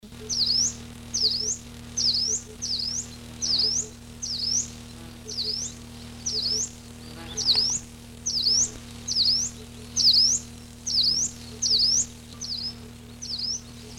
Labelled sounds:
Yellow-browed Warbler (Phylloscopus inornatus)
- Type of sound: alarm call
- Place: Ekhirit-Bulagatsky District, Irkutskaya oblast', Russian Federation
- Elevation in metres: 550
- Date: 1993-06-14 13:30